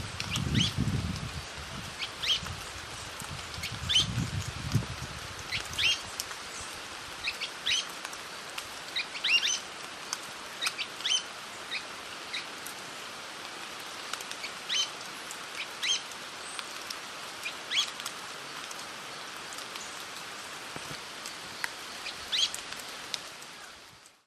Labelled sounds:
Azara's Spinetail (Synallaxis azarae)
- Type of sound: song